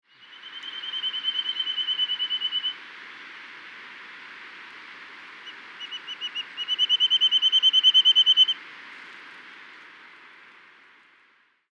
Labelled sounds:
Corsican Nuthatch (Sitta whiteheadi)
- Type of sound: song
- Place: Georges de la Restonica, Corsica, France
- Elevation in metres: 850
- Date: 2018-04-06 13:44